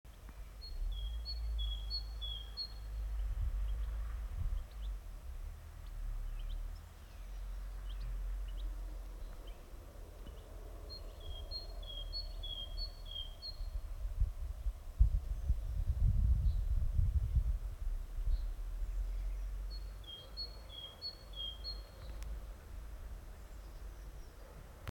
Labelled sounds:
Great Tit (Parus major)
- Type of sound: song
- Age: adult
- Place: Vallentuna, Vallentuna Municipality, Stockholms län, Sweden
- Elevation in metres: 50
- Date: 2020-03-24 19:00